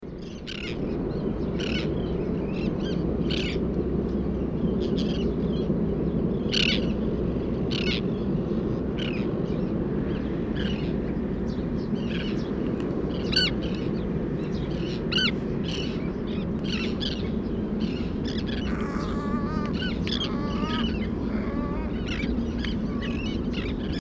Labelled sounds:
Lesser Crested Tern (Thalasseus bengalensis)
- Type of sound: flight call
- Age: adult
- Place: Tubli, Muḥāfaẓat al-ʿĀṣimah, Bahrain
- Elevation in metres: 0
- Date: 2021-04-11 09:00